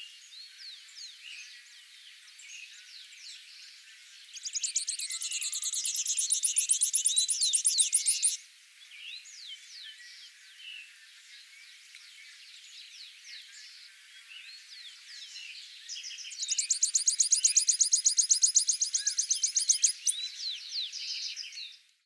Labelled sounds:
Grassland Yellow Finch (Sicalis luteola)
- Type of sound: song